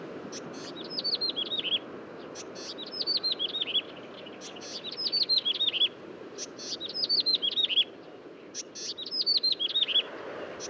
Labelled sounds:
Yellow-bellied Prinia (Prinia flaviventris)
- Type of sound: song
- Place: Dulan, Taiwan
- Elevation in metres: 10
- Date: 2021-04-01 07:00